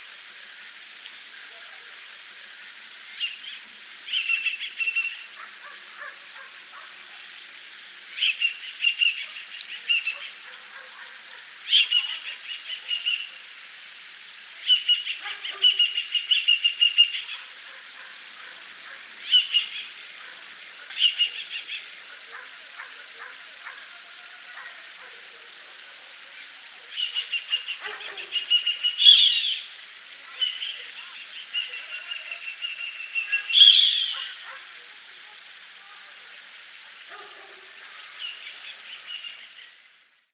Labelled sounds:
Roadside Hawk (Rupornis magnirostris)